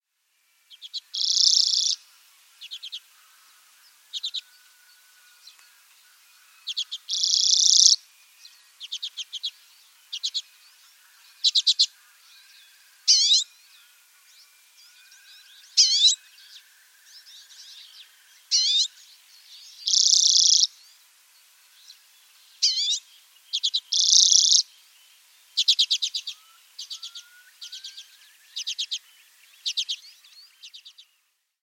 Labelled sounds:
Common Redpoll (Acanthis flammea)
- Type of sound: song
- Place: Vega, Nordland, Norway
- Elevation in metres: 20
- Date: 2017-05-04 07:00